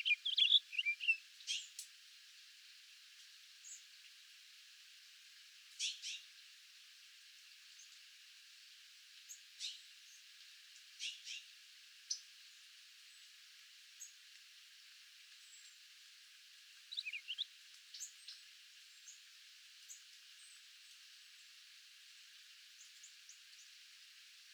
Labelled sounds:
Townsend's Solitaire (Myadestes townsendi)
- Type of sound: song